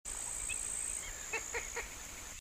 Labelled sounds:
Little Bittern (Ixobrychus minutus)
- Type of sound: call
- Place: brazo del este, sevilla, andalucía, Spain
- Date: 2016-04-07